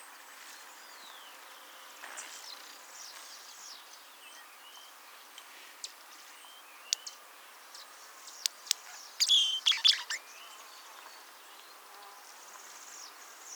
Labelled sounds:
Spot-throated Hummingbird (Thaumasius taczanowskii)
- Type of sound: song